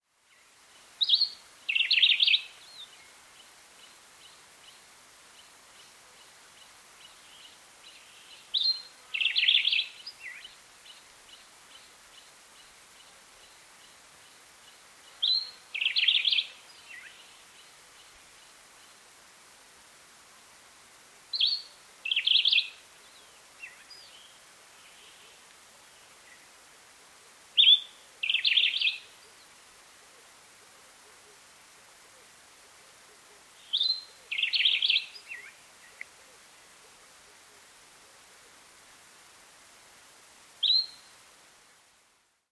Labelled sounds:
Sombre Greenbul (Andropadus importunus)
- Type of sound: song
- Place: Ndlambe Local Municipality (near Emabaleni), Western District, Eastern Cape, South Africa
- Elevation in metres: 170
- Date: 2022-05-02 09:42